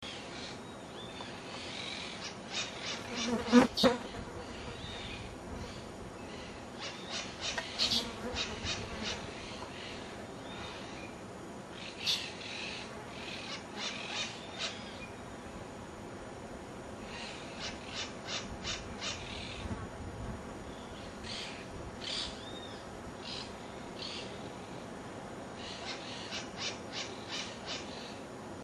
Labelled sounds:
White-eyed Parakeet (Psittacara leucophthalmus)
- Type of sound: call
- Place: Manguera Azul, Lavalleja, Uruguay
- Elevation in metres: 00
- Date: 2008-12-14 18:30